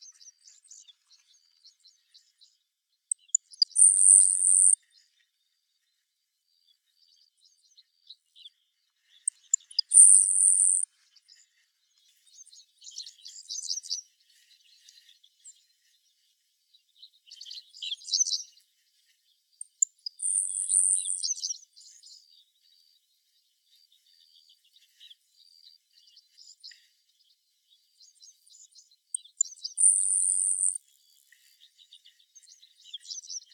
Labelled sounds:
Grasshopper Sparrow (Ammodramus savannarum)
- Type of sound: song